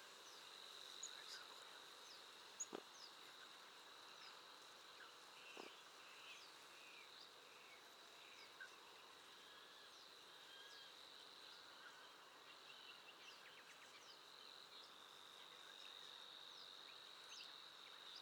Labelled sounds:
Water Rail (Rallus aquaticus)
- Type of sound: call